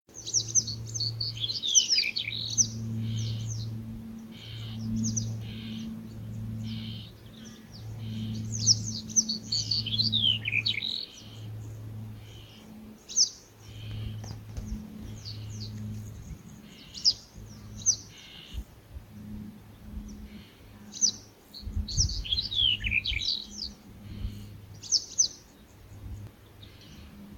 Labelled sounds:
Black-headed Bunting (Emberiza melanocephala)
- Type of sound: song
- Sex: male
- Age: adult
- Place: Vrpolje, Općina Vrpolje, Brod-Posavina County, Croatia
- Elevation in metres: 80
- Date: 2022-07-01 18:30
- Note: first confirmed breeding for eastern Croatia, Slavonia region; the male singing from a Salix caprea shrub near a nest site on abandoned, weed rich agricultural land